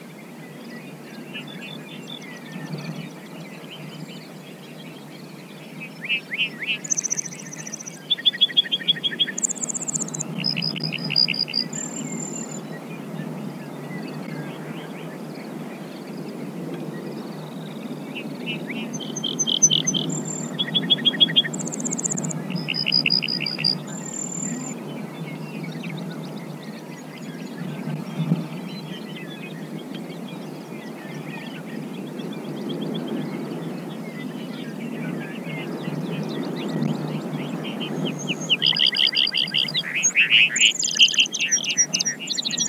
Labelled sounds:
Lark Bunting (Calamospiza melanocorys)
- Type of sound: song